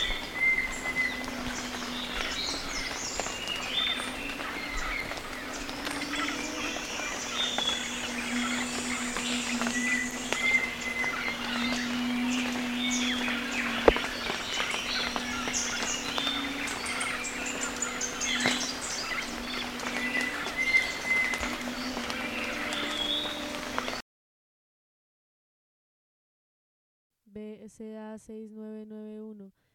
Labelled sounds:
Three-striped Warbler (Basileuterus tristriatus)